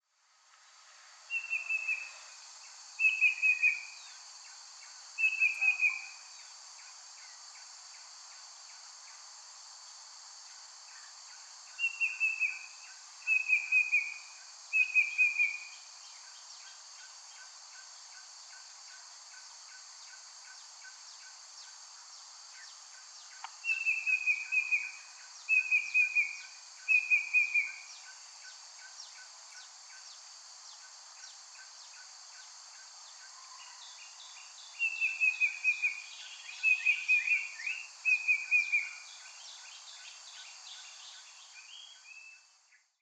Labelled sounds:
Banded Bay Cuckoo (Cacomantis sonneratii)
- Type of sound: song
- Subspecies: sonneratii
- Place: Kota Damansara, Selangor, Malaysia
- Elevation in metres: 40
- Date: 2023-04-21 08:30